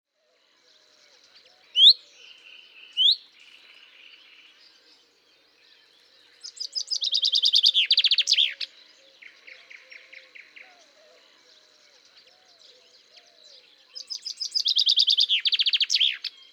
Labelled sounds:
Common Chaffinch (Fringilla coelebs)
- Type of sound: call, song
- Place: Biebrza National Park, Poland
- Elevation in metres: 110
- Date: 2016-05-11 05:22